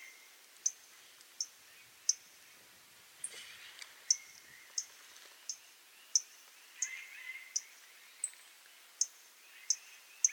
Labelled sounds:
Dark-eyed Junco (Junco hyemalis)
- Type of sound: call